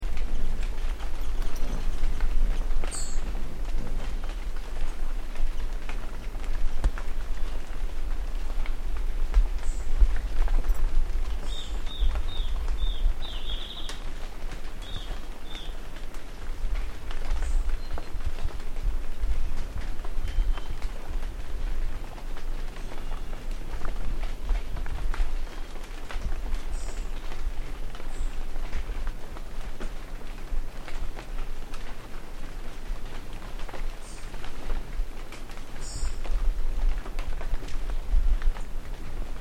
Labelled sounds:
Black Solitaire (Entomodestes coracinus)
- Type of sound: call
- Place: El Chical road, 10km SSW El Chical, Carchi Province, Ecuador
- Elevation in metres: 2000
- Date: 2011-12-12 08:25
- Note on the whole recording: A high-pitched broad spectrum 'jheet' from a few individuals. A dozen individuals were seen in the area feeding in a fruiting tree with Swainson's Thrush, Andean Solitaire